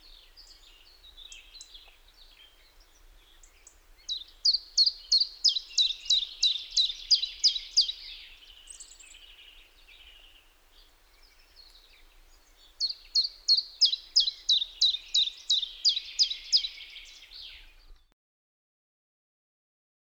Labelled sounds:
Common Chiffchaff (Phylloscopus collybita)
- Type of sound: song